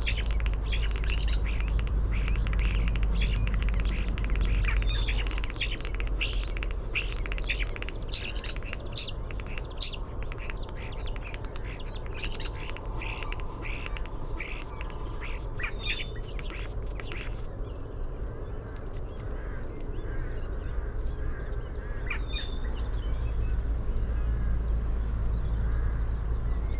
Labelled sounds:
Common Starling (Sturnus vulgaris)